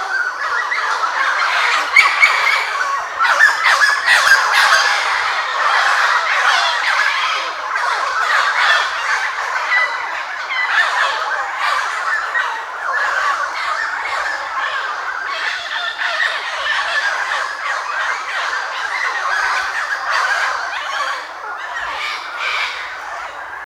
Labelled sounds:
Red-browed Amazon (Amazona rhodocorytha)
- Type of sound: call